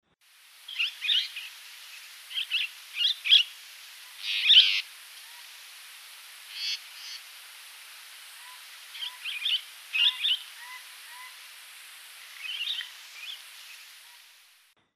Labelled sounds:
Barred Parakeet (Bolborhynchus lineola)
- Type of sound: flight call, flight calls
- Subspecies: tigrinus
- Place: Pichincha: Tandayapa ridge 3 km SSW Tandayapa, Ecuador
- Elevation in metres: 2200